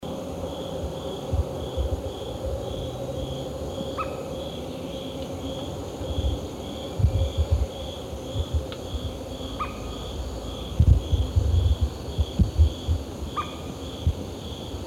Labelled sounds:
Pompadour Cotinga (Xipholena punicea)
- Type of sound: call
- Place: Loreto: Reserva Nacional Allpahuayo-Mishana, SSW of Iquitos, Peru
- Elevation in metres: 200
- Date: 2000-05-31 07:30